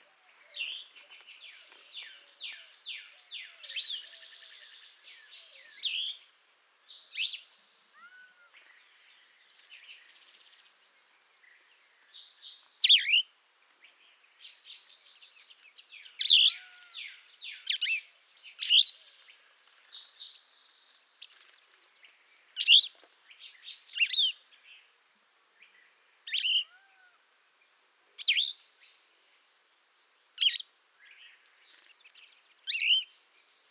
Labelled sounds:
Cassin's Vireo (Vireo cassinii)
- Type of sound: song